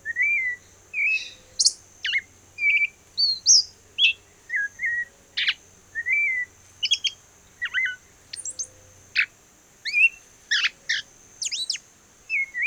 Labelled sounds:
Hauxwell's Thrush (Turdus hauxwelli)
- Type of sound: song